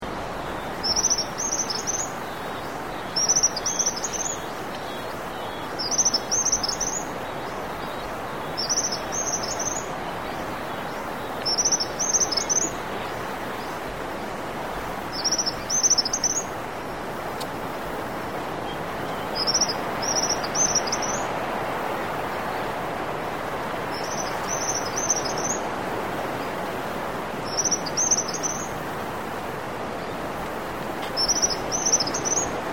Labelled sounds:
Tropical Kingbird (Tyrannus melancholicus)
- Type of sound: song
- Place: Ibasiriri, Izozog, Santa Cruz, Bolivia
- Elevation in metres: 400
- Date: 1995-02-20 9:00
- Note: Between the village and the river. Green (in March, the rainy season), but with sandy soil